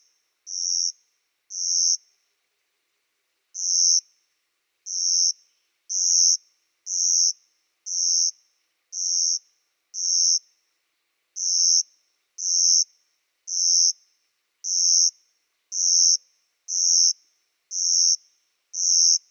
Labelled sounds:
Baikal Bush Warbler (Locustella davidi)
- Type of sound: song